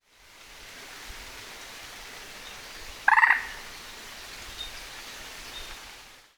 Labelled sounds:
Common Moorhen (Gallinula chloropus)
- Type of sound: call, prrrru call
- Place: Marjal dels Moros (Sagunt), Valencia, Comunidad Valenciana, Spain
- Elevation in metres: 0
- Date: 2020-06-18 10:26